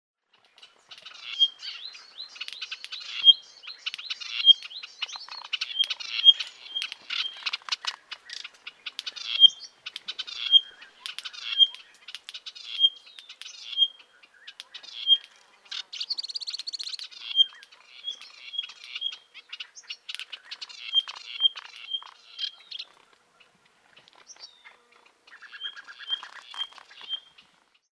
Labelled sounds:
Pygmy Batis (Batis perkeo)
- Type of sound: call, song
- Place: Negele - Yabello road, Ethiopia
- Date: 2015-12-14 12:00